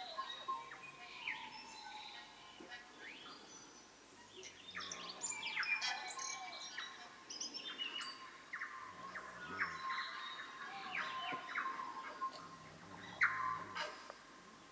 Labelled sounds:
Tui (Prosthemadera novaeseelandiae)
- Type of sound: dawn song